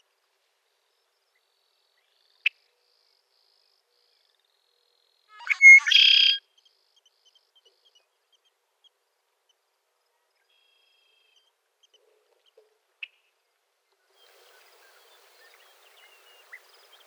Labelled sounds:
Red-winged Blackbird (Agelaius phoeniceus)